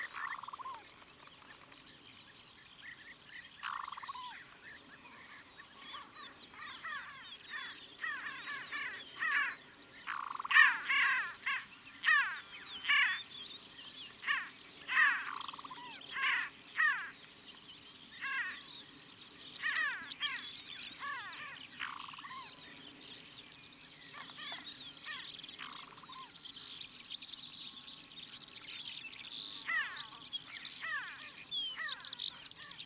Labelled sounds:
Pin-tailed Sandgrouse (Pterocles alchata)
- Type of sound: alarm call, flight call
- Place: Campo de Belchite (near Codo), Zaragoza, Aragon, Spain
- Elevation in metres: 260
- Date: 2022-05-18 06:00